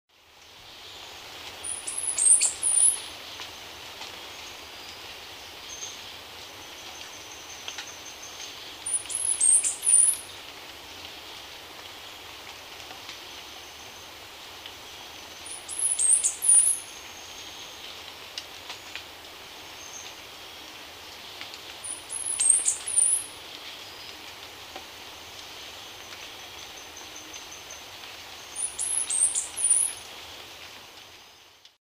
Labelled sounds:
Chestnut-capped Brushfinch (Arremon brunneinucha)
- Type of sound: song
- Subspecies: frontalis
- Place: Esmeraldas: El Cristal Alto, Río Pachamama valley, Ecuador
- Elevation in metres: 1250